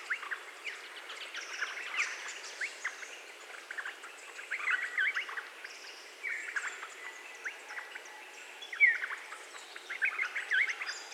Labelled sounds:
Crimson Rosella (Platycercus elegans)
- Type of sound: call